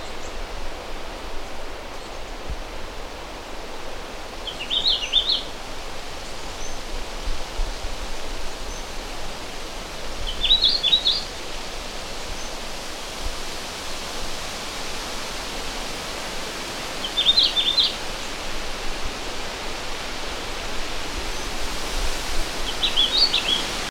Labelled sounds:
Bianchi's Warbler (Phylloscopus valentini)
- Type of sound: song